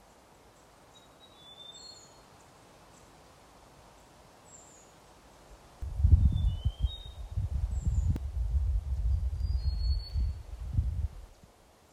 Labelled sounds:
Mountain Tailorbird (Phyllergates cucullatus)
- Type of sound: song
- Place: Zixi Mountain Scenic Spot, Chuxiong, Yunnan, China
- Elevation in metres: 2300
- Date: 2022-04-04 12:07